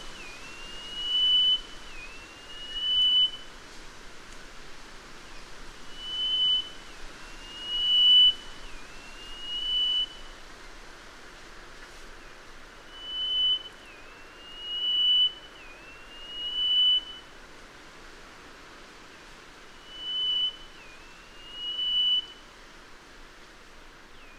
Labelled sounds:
Crossley's Vanga (Mystacornis crossleyi)
- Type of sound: song